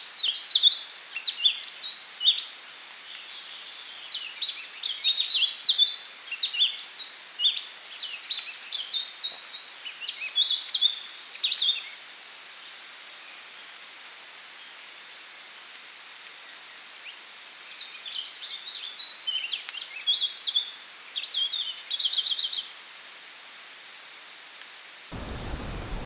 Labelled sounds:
Lompobattang Leaf Warbler (Phylloscopus sarasinorum)
- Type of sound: song